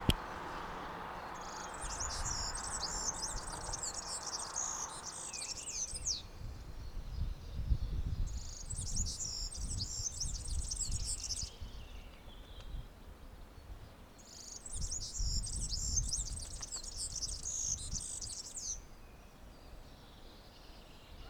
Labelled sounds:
European Serin (Serinus serinus)
- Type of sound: song
- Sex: male
- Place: Pontorson, Manche, Normandie, France
- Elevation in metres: 20
- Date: 2020-04-22 11:00